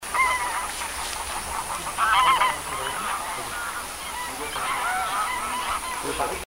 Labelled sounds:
Greylag Goose (Anser anser)
- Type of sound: call
- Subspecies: rubrirostris
- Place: Kaziranga National Park, Sohola Beel, Assam, India
- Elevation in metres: 70
- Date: 2012-11-25 08:30
- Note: Large groups of these seen out on the beel